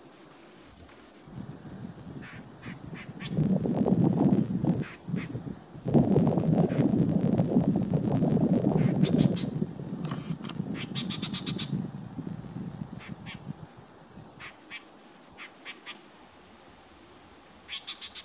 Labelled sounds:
Yemen Warbler (Curruca buryi)
- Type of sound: call
- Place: Abha, Aseer Province, Saudi Arabia
- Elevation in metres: 2700
- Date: 2020-01-11 07:30